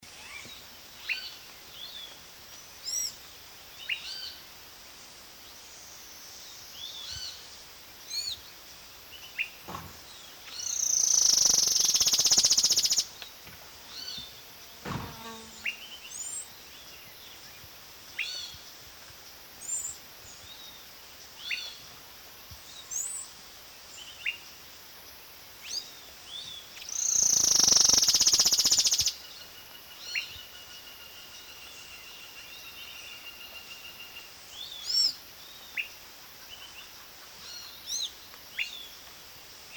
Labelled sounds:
Yellow-winged Tanager (Thraupis abbas)
- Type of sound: call, song
- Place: Cockscomb Basin Jaguar Preserve, Dangriga Prov., Belize
- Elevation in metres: 70
- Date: 1994-03-15
- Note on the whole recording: Natural calls and song (the latter slightly distorted)